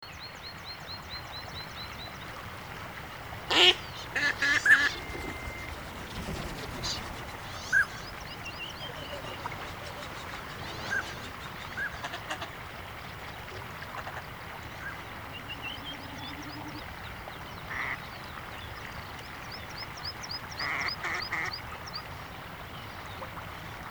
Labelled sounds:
Northern Pintail (Anas acuta)
- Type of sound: call, flight call
- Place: Berlevåg, Finnmark, Norway
- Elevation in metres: 240
- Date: 2004-06-18